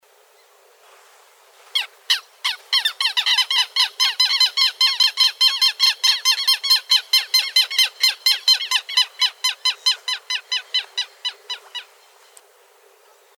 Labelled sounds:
Southern Lapwing (Vanellus chilensis)
- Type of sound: call, flight call
- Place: Finca San Jorge, Morelia/Caquetá, Colombia
- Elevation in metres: 240
- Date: 2021-02-27 09:00